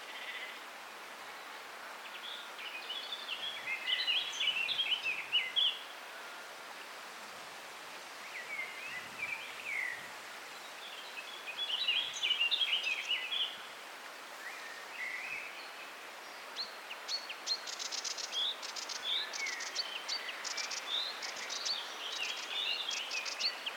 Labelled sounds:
Eurasian Blackcap (Sylvia atricapilla)